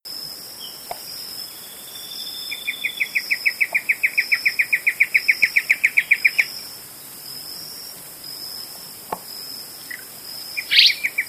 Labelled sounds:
Black-hooded Antwren (Formicivora erythronotos)
- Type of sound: song
- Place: Angra dos Reis - RJ, Brazil
- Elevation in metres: 240
- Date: 2021-09-26 8:49